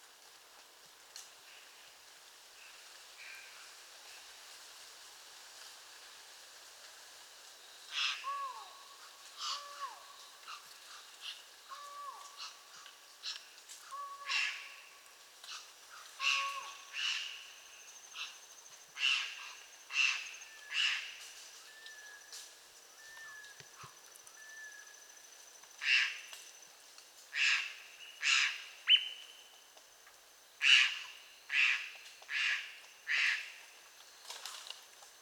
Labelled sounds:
White-throated Magpie-Jay (Calocitta formosa)
- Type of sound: call